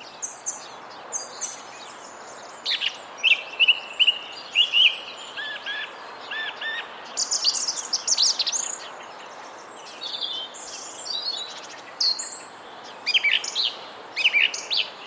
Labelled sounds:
Song Thrush (Turdus philomelos)
- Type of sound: song